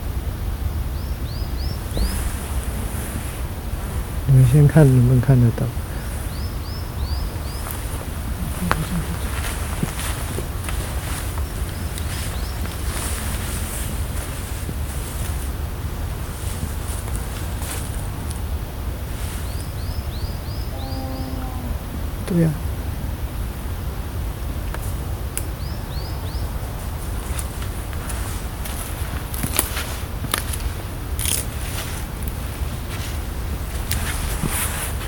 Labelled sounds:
Scarlet Minivet (Pericrocotus speciosus)